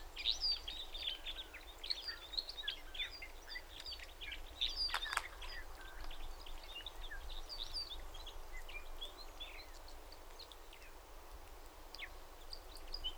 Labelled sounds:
Red Crossbill (Loxia curvirostra)